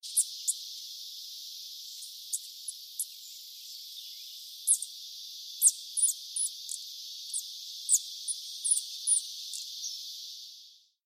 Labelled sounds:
Purple-chested Hummingbird (Polyerata rosenbergi)
- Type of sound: call
- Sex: male
- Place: Reserva Mangaloma, Pichincha, Ecuador
- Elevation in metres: 850
- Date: 2015-04-01 09:30